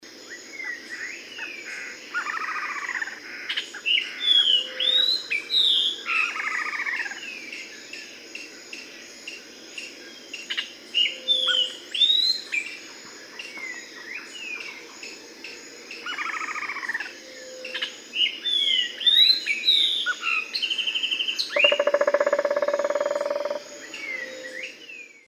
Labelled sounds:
Lineated Woodpecker (Dryocopus lineatus)
- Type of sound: call
- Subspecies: lineatus
- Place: Serra dos Carajás. Grota Funda road, Brazil
- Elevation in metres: 240
- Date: 2005-10-29 05:56